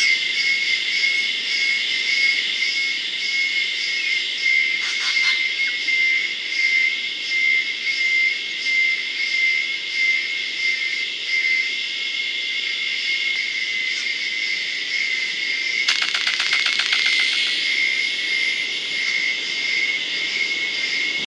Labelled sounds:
Golden Bowerbird (Prionodura newtoniana)
- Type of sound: display